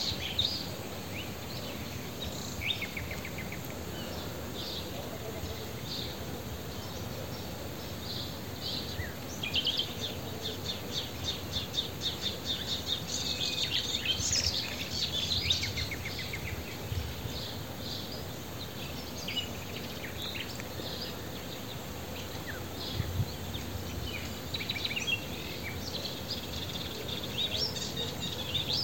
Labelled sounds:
Melodious Warbler (Hippolais polyglotta)
- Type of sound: song